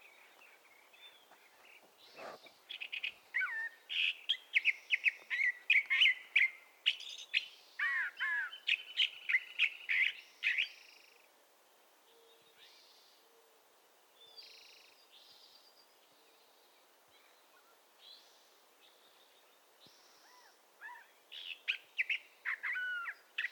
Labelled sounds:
California Thrasher (Toxostoma redivivum)
- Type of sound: song